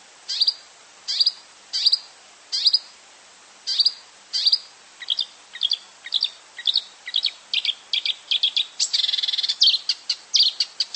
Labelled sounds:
Marsh Warbler (Acrocephalus palustris)
- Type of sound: song